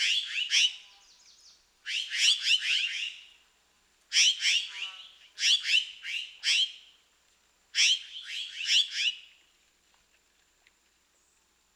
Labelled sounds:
Transvolcanic Jay (Aphelocoma ultramarina)
- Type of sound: call